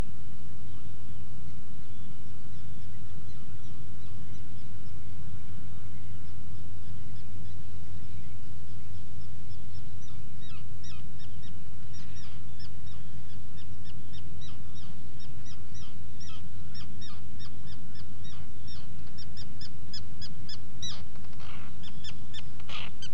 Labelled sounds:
Common Tern (Sterna hirundo)
- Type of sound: flight call
- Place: Carne, Wexford, County Wexford, Ireland
- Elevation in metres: 0
- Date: 2022-07-09 07:30